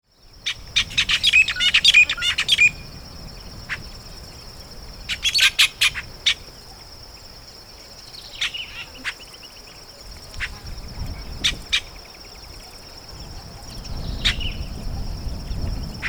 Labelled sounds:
Red-billed Buffalo Weaver (Bubalornis niger)
- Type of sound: call
- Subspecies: intermedius
- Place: Soda Plain, Ethiopia
- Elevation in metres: 1500
- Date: 2013-04-22 04:00
- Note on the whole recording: Calls at large colony